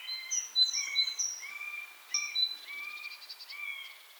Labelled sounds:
Middle Spotted Woodpecker (Dendrocoptes medius)
- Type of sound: song
- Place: NSG Seeholz (near Dießen am Ammersee), Landsberg/L., Oberbayern, Bayern, Germany
- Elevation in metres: 550
- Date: 2022-02-14 11:31